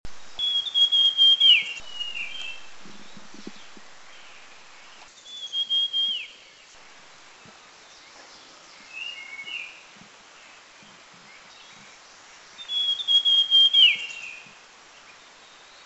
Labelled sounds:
Beautiful Sibia (Heterophasia pulchella)
- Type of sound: song
- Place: Dirang, Aranuchal Pradesh, India
- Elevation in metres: 1800
- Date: 2009-05-05 07:00